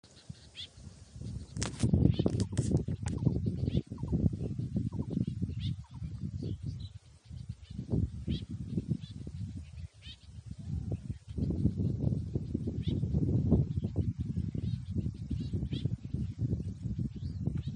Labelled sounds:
Ashy Woodswallow (Artamus fuscus)
- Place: Kazi Nazrul Islam Airport (near Dakshin Khanda), Bardhaman, West Bengal, India
- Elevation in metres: 90
- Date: 2022-08-07 08:30